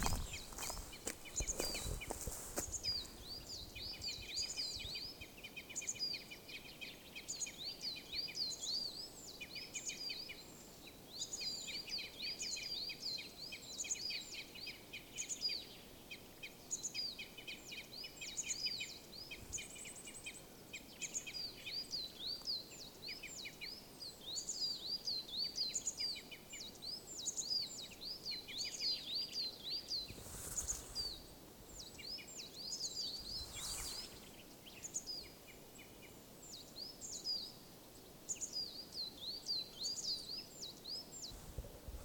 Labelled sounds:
Red Crossbill (Loxia curvirostra)
- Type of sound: call